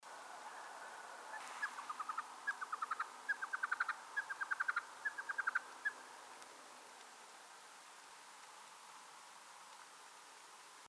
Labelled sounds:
Philby's Partridge (Alectoris philbyi)
- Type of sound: song
- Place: تنومة, Tanomah, Aseer Province, Saudi Arabia
- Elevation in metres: 2200
- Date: 2021-12-02 07:03